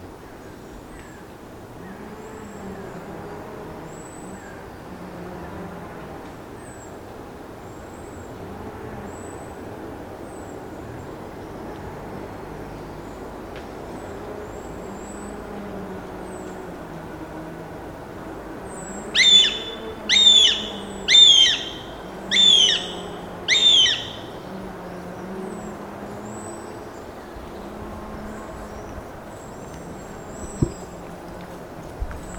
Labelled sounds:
Northern Goshawk (Accipiter gentilis)